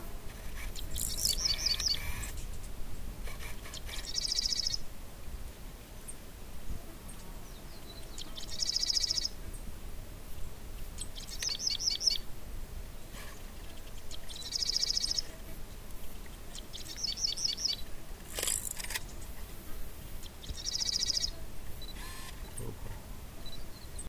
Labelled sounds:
Grass Wren (Cistothorus platensis)
- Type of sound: song